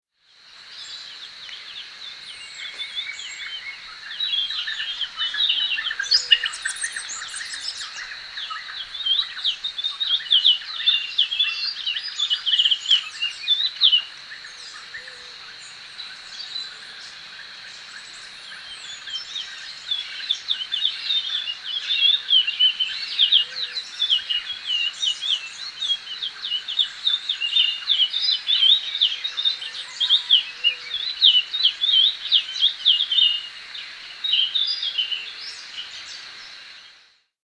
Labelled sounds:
Thick-billed Seed Finch (Sporophila funerea)
- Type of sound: song
- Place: RNA Reinita Cielo Azul, San Vicente de Chucurí, Santander, Colombia, 1800m, N
- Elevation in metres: 1800
- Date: 2011-02-01 08:30